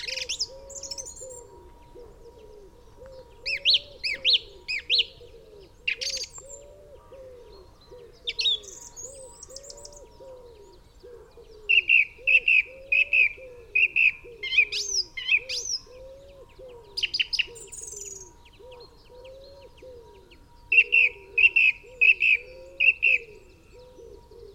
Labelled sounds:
Song Thrush (Turdus philomelos)
- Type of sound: song